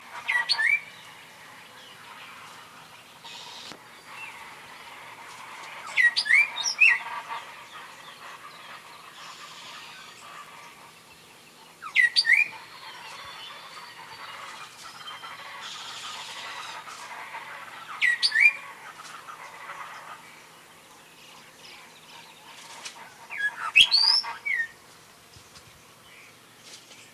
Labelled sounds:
Blue Mockingbird (Melanotis caerulescens)
- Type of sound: song
- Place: La Maria, Colima, Mexico
- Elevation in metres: 1200
- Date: 2002-03-27 09:30
- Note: ID certainty 100%. (Archiv. tape 142 side B track 28 seq. B)